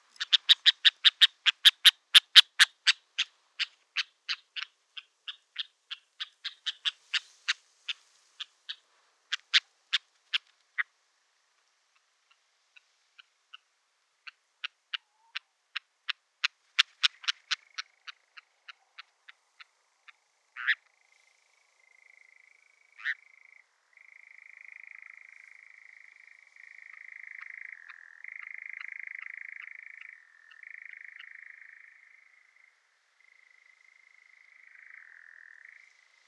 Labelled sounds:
European Nightjar (Caprimulgus europaeus)
- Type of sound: alarm call, flight call
- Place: Rochefort-en-Yvelines, Yvelines, Île-de-France, France
- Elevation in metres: 110
- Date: 2020-05-16 21:00